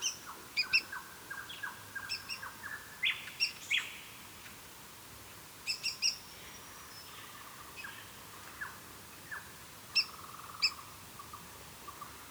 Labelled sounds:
Black-headed Honeyeater (Melithreptus affinis)
- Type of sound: call